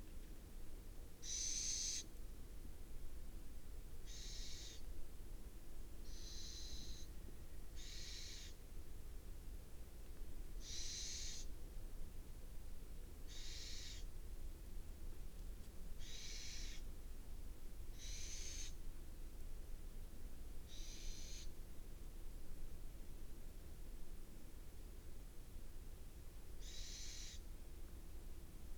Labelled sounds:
Little Owl (Athene noctua)
- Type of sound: call